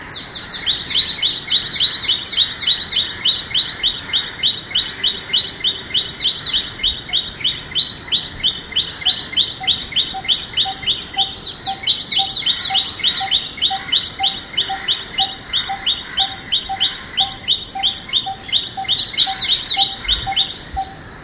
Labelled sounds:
Common Tailorbird (Orthotomus sutorius)
- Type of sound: call
- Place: Calcutta, Tollygunge, India
- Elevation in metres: 10
- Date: 2013-02-27 06:30
- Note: Bird seen. Perched on a Neem tree. Early morning on a clear day. Higher resolution available